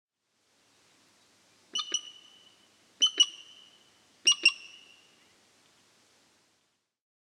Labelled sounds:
Black-tailed Nativehen (Tribonyx ventralis)
- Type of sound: call
- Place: Mount Wood Homestead area, Sturt NP, New South Wales, Australia
- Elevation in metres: 130
- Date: 2020-08-28 23:30